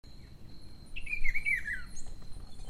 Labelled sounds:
Black-billed Peppershrike (Cyclarhis nigrirostris)
- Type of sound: song
- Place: Reserva La Romera, Sabaneta, Antioquia, Colombia
- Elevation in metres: 1900
- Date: 2019-02-19 11:00
- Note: Singing about 3m up in a tree